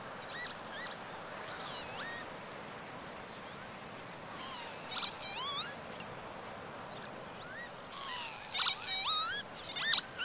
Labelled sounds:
Northern Lapwing (Vanellus vanellus)
- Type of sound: nocturnal flight call